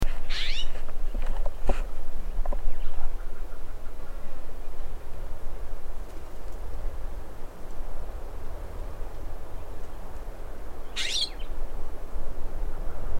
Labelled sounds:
Woodhouse's Scrub Jay (Aphelocoma woodhouseii)
- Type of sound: call
- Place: Paradox, Montrose County, Colorado, United States
- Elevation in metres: 1700
- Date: 2014-05-19 12:21